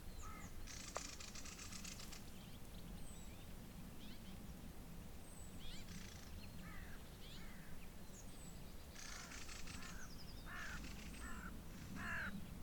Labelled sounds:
Mistle Thrush (Turdus viscivorus)
- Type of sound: flight call
- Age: adult
- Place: Arrondissement de Mortagne-au-Perche (near Verrières), Orne, Normandy, France
- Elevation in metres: 140
- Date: 2021-11-01 10:04